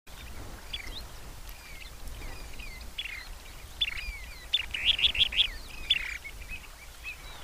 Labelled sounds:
Kentish Plover (Charadrius alexandrinus)
- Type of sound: call, song
- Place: salinas de bonanza, sanlúcar de barrameda, cádiz, andalucía, Spain
- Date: 2016-06-18